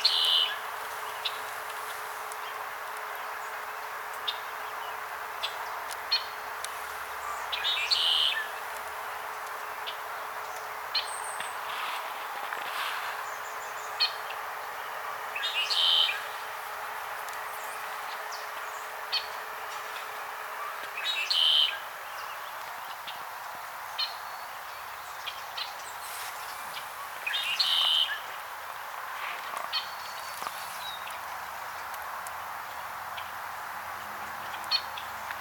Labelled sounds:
Red-winged Blackbird (Agelaius phoeniceus)
- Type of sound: song